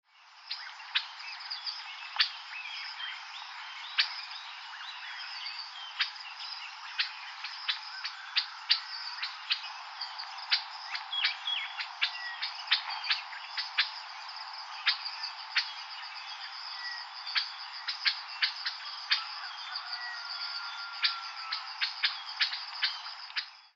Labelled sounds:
Spectacled Weaver (Ploceus ocularis)
- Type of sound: call
- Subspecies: crocatus
- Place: Gwassi Hills (western foothills), Nyanza, Kenya
- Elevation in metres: 1160
- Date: 2015-10-31 10:30